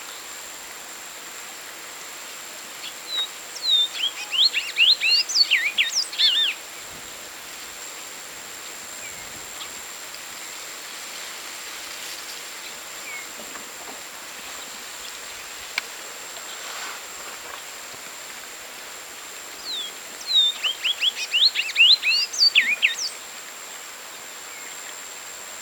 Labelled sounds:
Great-billed Seed Finch (Sporophila maximiliani)
- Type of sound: song
- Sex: male
- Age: adult
- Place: Beni Department, Bolivia
- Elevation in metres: 160
- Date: 2022-01-22 13:11